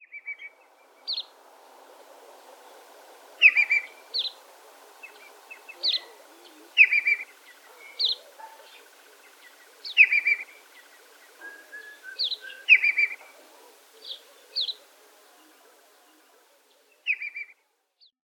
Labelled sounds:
Red-faced Mousebird (Urocolius indicus)
- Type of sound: flight call
- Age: adult
- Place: City of Matlosana (near Klerksdorp), Southern DC, North West, South Africa
- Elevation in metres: 1300
- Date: 2021-08-28 14:30
- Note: Calls from flock flying over suburbia